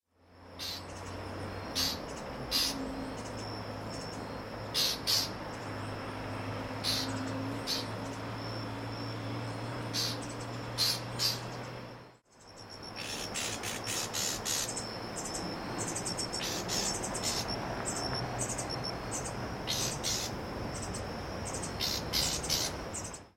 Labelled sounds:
Bay Wren (Cantorchilus nigricapillus)
- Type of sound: call
- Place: Pichincha: ridge between Río Mindo and Río Nambillo, 3 km SE Mindo, Ecuador
- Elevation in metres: 1600
- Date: 2016-07-18 17:00
- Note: Several cuts of same birds calling along San Lorenzo Ridge road